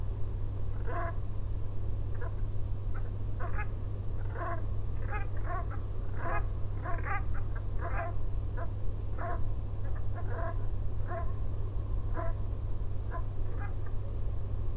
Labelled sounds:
Brant Goose (Branta bernicla)
- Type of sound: flight call, nocturnal flight call
- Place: Feuguerolles-Bully (Feuguerolles bourg), Calvados, Normandie, France
- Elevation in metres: 60
- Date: 2023-10-09 00:39